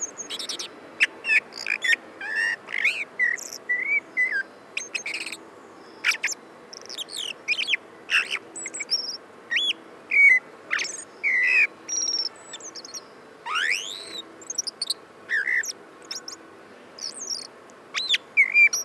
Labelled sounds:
Common Blackbird (Turdus merula)
- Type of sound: sub-song